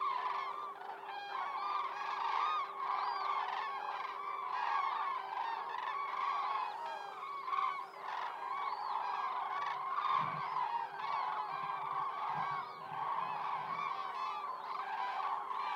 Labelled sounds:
Common Crane (Grus grus)